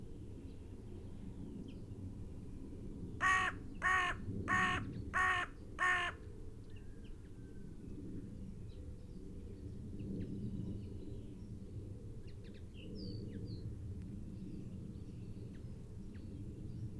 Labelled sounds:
Carrion Crow (Corvus corone)
- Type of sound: call
- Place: Ryedale District, (near West Lutton), North Yorkshire, England, United Kingdom
- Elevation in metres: 100
- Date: 2019-04-03 07:18